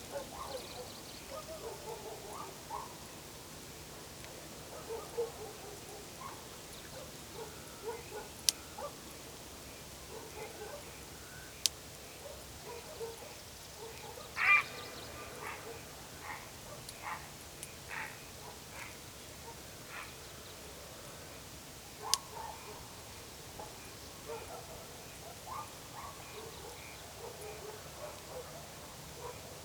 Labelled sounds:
Brown-cheeked Rail (Rallus indicus)